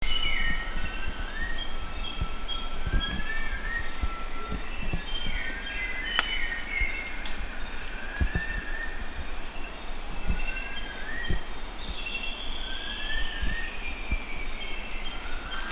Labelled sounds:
Rufous-tailed Flatbill (Ramphotrigon ruficauda)
- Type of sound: song
- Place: Ramal Seringal Cachoeira, Xapuri, Acre, Brazil
- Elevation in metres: 260
- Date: 2013-06-25 06:00